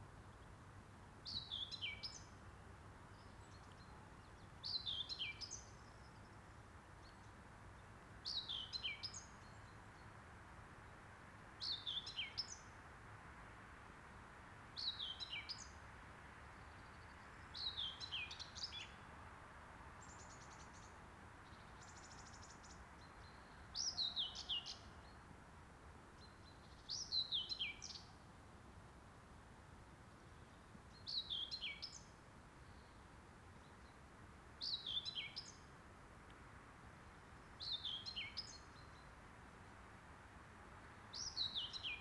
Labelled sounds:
Common Whitethroat (Curruca communis)
- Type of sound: song